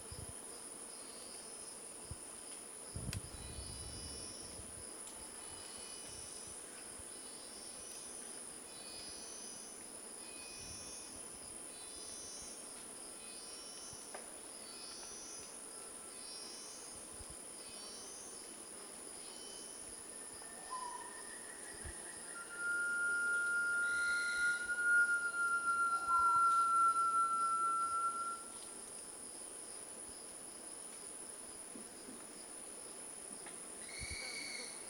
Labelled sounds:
Brazilian Tinamou (Crypturellus strigulosus)
- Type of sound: song